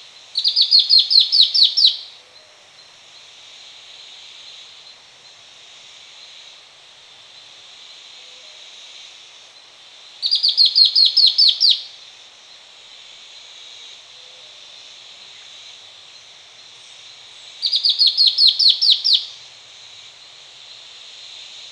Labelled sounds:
Black-throated Antbird (Myrmophylax atrothorax)
- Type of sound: song